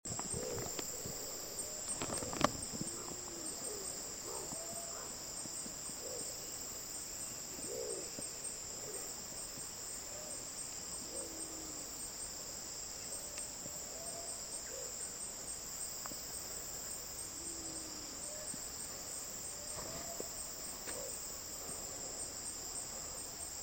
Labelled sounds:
Geelvink Imperial Pigeon (Ducula geelvinkiana)
- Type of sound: call
- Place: Bruyadori, Biak Numfor Regency, Papua, Indonesia
- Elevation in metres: 20
- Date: 2015-06-06 16:00
- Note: Obvious split from Spice Imperial, it's more like Island nor Elegant Imperial! Uncommon too